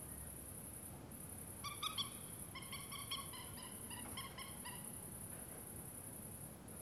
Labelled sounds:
Common Moorhen (Gallinula chloropus)
- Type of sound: nocturnal flight call
- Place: Weserkiez, Neukölln/Berlin, Germany
- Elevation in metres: 40
- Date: 2021-07-18 00:50